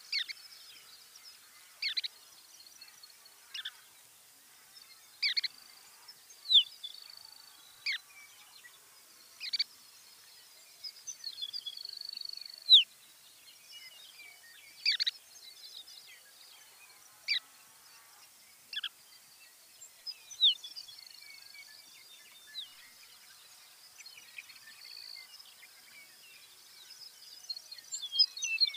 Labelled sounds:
Chestnut-collared Longspur (Calcarius ornatus)